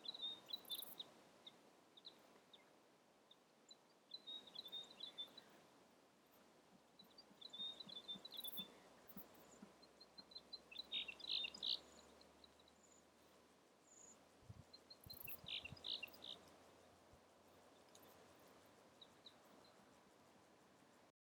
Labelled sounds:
Red Crossbill (Loxia curvirostra)